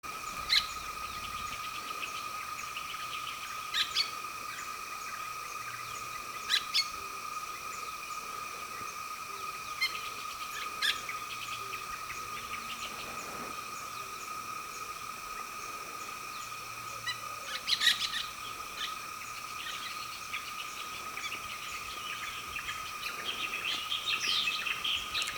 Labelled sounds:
Black Bulbul (Hypsipetes leucocephalus)
- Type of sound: call
- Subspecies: sinensis
- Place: Tatkon, Yamethin, Naypyidaw Union Territory, Myanmar
- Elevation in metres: 440
- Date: 2015-10-26 09:00